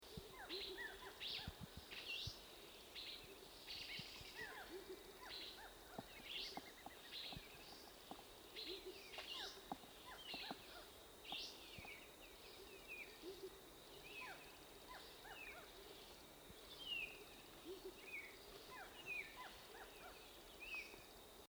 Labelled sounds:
Barred Forest Falcon (Micrastur ruficollis)
- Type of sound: song
- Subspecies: concentricus
- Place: Gran Sabana, Bolívar, Venezuela
- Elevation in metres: 900
- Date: 2010-01-08 05:32
- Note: Single bird (possibly with a note by a second bird) singing a repeated 4-note series from a fixed, distant location. Evidence of presence at this location